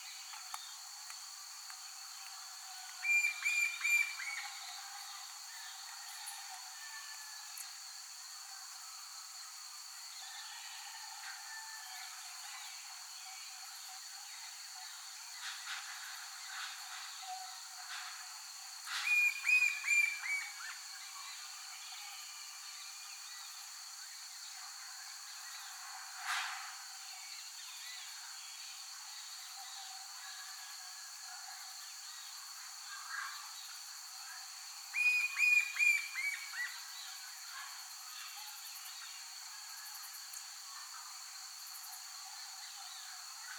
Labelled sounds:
Cream-colored Woodpecker (Celeus flavus)
- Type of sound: call